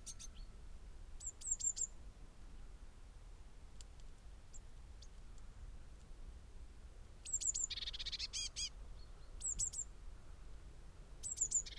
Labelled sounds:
Eurasian Blue Tit (Cyanistes caeruleus)
- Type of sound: call